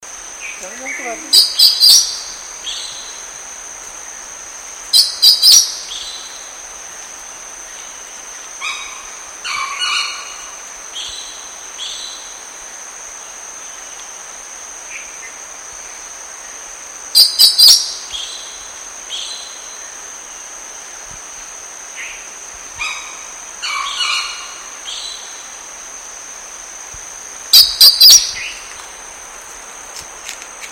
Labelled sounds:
Sri Lanka Blue Magpie (Urocissa ornata)
- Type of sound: call
- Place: Sinharaja, Sri Lanka
- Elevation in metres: 650
- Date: 2015-11-11 06:00